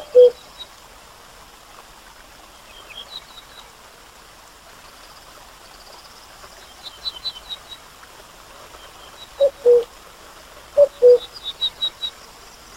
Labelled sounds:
Common Cuckoo (Cuculus canorus)
- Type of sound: song